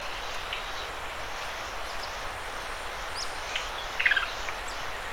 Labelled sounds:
Rusty-fronted Tody-Flycatcher (Poecilotriccus latirostris)
- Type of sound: call
- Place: Manu Andean Slope, Cuzco, Peru
- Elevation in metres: 1000
- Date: 1995-06-27 10:00
- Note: ID certainty 90%. (Archiv. tape 30 side B track 19 seq. A)